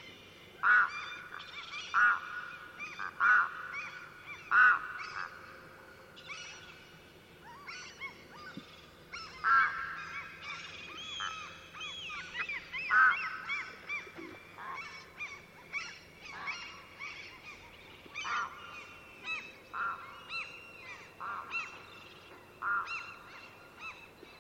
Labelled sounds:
Red-throated Loon (Gavia stellata)